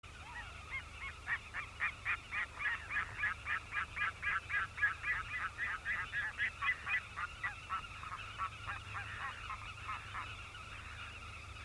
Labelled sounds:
Steller's Sea Eagle (Haliaeetus pelagicus)
- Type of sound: call, duet, song, call-song
- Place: Noglikskiy Rayon, Sakhalin Oblast, Russian Federation
- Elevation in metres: 10
- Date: 2018-07-19 08:00